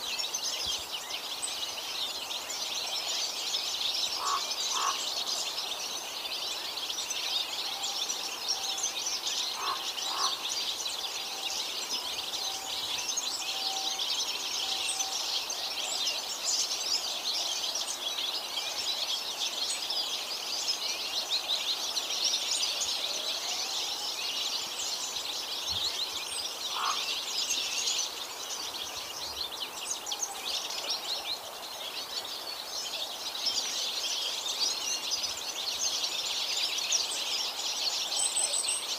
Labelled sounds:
European Goldfinch (Carduelis carduelis)
- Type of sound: call